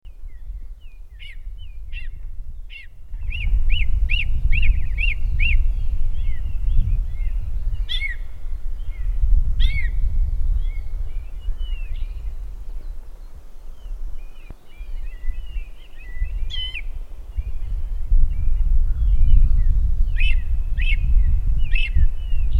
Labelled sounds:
White-collared Blackbird (Turdus albocinctus)
- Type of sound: call
- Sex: male
- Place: Mandala Pass, Arunachal Pradesh, India
- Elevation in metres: 3100
- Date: 2012-04-20 12:00
- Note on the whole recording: calling from top of tall conifer